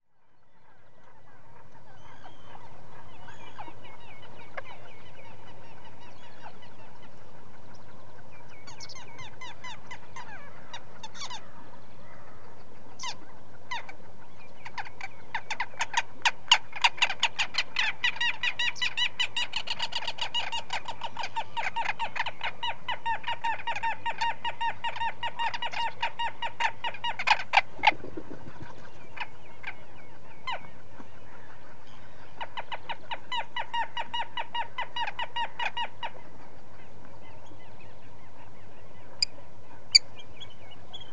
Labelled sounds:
Little Gull (Hydrocoloeus minutus)
- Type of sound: call
- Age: adult, uncertain
- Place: Robertsfors Ö, Robertsfors Municipality, Västerbottens län, Sweden
- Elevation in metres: 0
- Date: 2021-07-03 21:30
- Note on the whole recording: Passive recording on Audiomoth 1.0